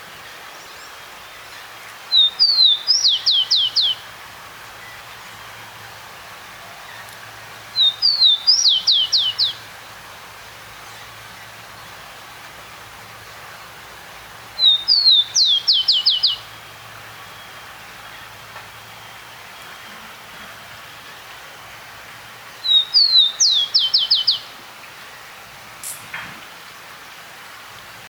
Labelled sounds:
Rufous-collared Sparrow (Zonotrichia capensis)
- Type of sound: song